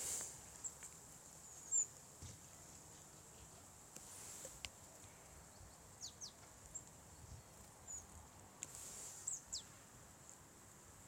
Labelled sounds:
Marsh Tit (Poecile palustris)
- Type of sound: call